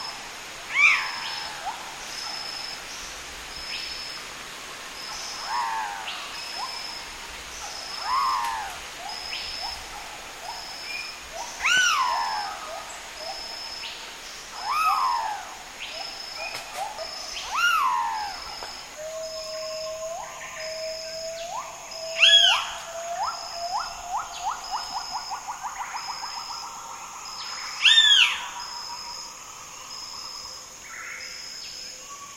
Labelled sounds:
Banded Broadbill (Eurylaimus javanicus)
- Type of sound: call